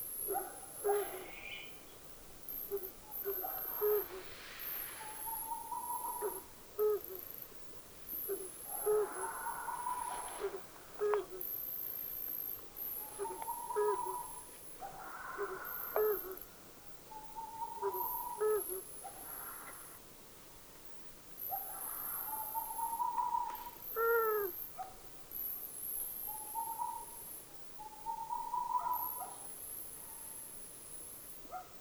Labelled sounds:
Flammulated Owl (Psiloscops flammeolus)
- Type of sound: song